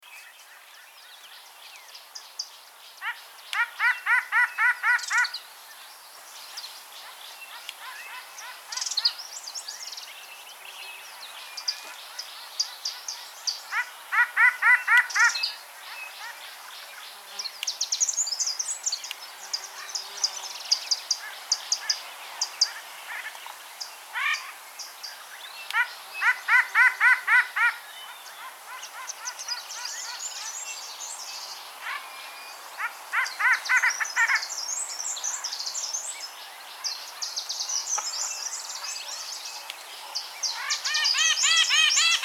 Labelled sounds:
Yellow-bellied Greenbul (Chlorocichla flaviventris)
- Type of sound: song
- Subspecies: flaviventris
- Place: Mkhuze Game Reserve, Kwazulu-Natal, South Africa
- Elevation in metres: 120
- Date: 2019-11-06 08:37